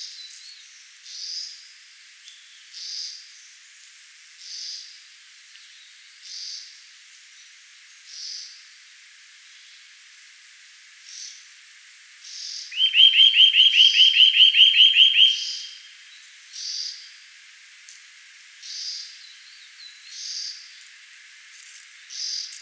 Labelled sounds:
Eurasian Nuthatch (Sitta europaea)
- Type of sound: call